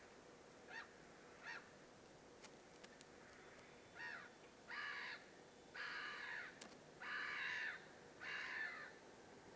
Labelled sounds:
Black-headed Gull (Chroicocephalus ridibundus)
- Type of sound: flight call, nocturnal flight call
- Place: Wijk bij Duurstede, Utrecht, Netherlands
- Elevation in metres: 4
- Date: 2020-04-01 21:20